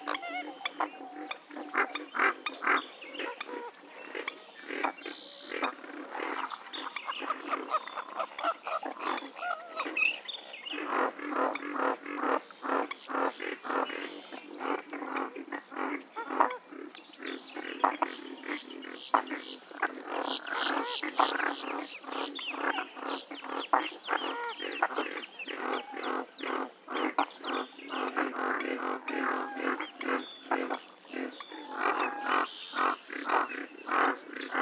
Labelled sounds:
Purple Gallinule (Porphyrio martinica)